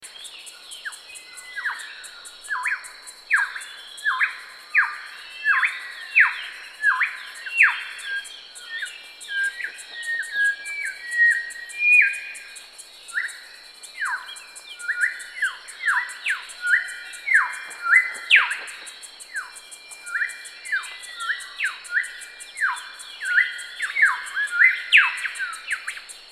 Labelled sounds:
Oriole Whistler (Pachycephala orioloides)
- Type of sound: song
- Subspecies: orioloides
- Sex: male
- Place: c2km SW of Tiratonga, Isabel Province, Solomon Islands
- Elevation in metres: 720
- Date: 2015-09-24 05:58